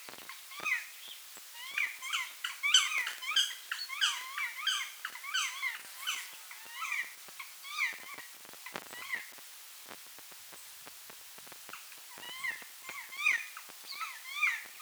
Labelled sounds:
Black Woodpecker (Dryocopus martius)
- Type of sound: begging call